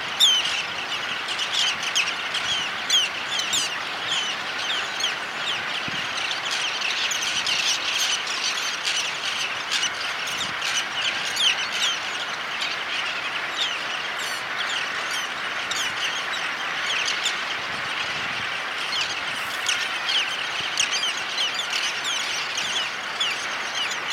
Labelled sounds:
Antarctic Tern (Sterna vittata)